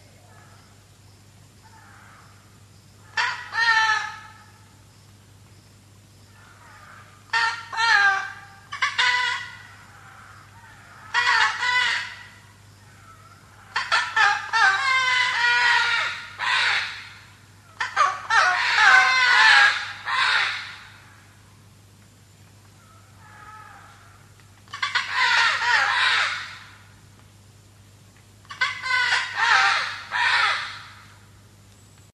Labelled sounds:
Red-throated Caracara (Ibycter americanus)
- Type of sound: call